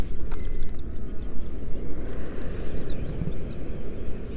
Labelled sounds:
Little Stint (Calidris minuta)
- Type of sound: call
- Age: juvenile
- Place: Tacumshin Lake (East End), County Wexford, Ireland
- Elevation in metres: 0
- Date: 2022-09-09 18:00